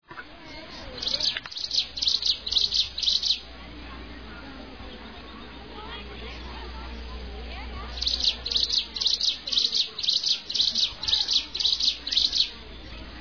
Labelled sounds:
Jungle Prinia (Prinia sylvatica)
- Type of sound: song
- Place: Sujilkuttai, near Bhavanisagar, Erode, Tamil Nadu, India
- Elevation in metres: 267
- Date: 2012-01-14 10:00
- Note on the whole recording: The recording has not been modified. Acacia sp dominated scrub jungle